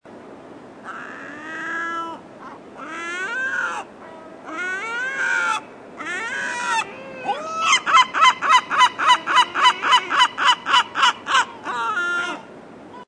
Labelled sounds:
Yellow-legged Gull (Larus michahellis)
- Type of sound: song
- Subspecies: atlantis
- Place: Montaña Clara, Lanzarote, Las Palmas, Canary Islands, Spain
- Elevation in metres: 200
- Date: 2020-02-02 07:00